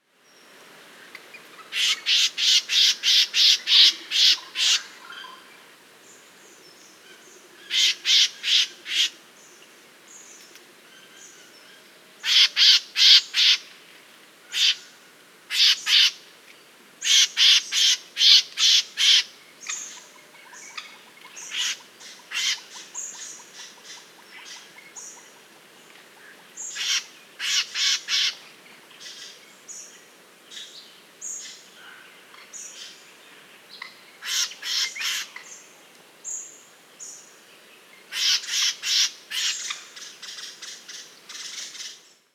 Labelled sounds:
Gilbert's Honeyeater (Melithreptus chloropsis)
- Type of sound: call
- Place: Tomingley Rd, Dryandra Woodland, Western Australia, Australia
- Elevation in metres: 340
- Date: 2017-07-25 08:00